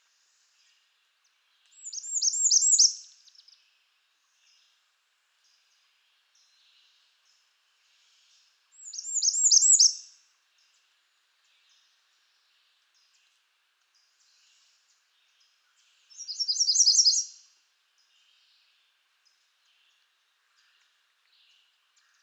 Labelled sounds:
American Redstart (Setophaga ruticilla)
- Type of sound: song